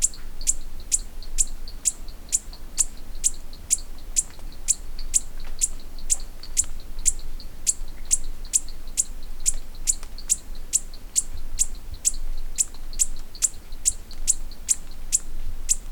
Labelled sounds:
Buff-thighed Puffleg (Haplophaedia assimilis)
- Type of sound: call